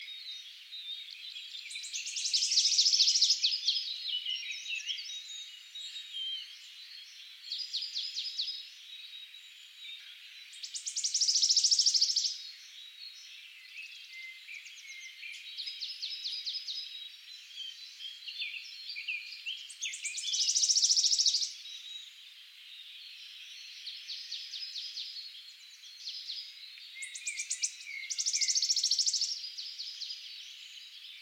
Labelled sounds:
Wood Warbler (Phylloscopus sibilatrix)
- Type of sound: song
- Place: Feltre, Belluno, Veneto, Italy
- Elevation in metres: 220
- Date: 2015-05-02 10:00